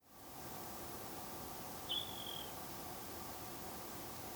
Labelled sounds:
Water Rail (Rallus aquaticus)
- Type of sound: nocturnal flight call
- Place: Amersfoort, Amersfoort, Utrecht, Netherlands
- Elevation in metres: 30
- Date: 2020-06-10 03:13